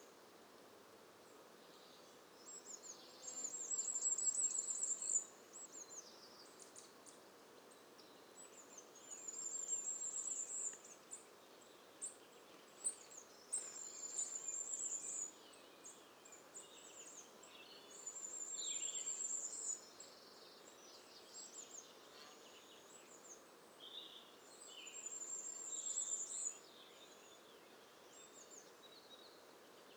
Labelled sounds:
Common Firecrest (Regulus ignicapilla)
- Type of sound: song